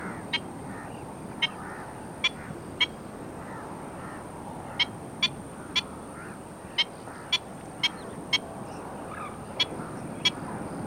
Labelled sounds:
Black-winged Stilt (Himantopus himantopus)
- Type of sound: alarm call, call
- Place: Dahariz birds watching (near Salalah), Dhofar Governorate, Oman
- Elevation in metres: 0
- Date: 2023-10-29 08:00